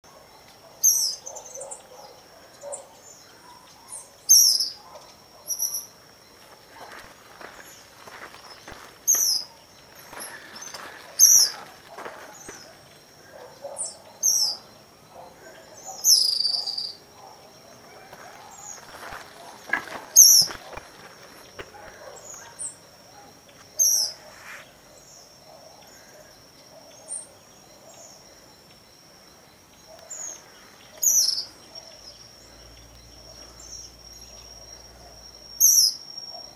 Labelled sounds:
Variegated Flycatcher (Empidonomus varius)
- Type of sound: song
- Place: Reserva do Setor Sítio de Recreio Caraíbas-Goiânia, Goiás, Brazil
- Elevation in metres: 750
- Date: 2018-11-20 17:24